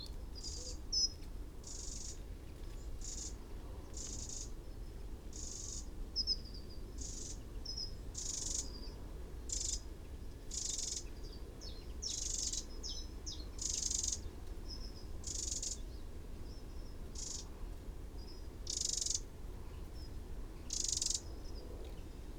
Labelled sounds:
Eurasian Wren (Troglodytes troglodytes)
- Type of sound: call
- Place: Ryedale District (near Helperthorpe), North Yorkshire, England, United Kingdom
- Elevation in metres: 80
- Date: 2017-09-12 08:20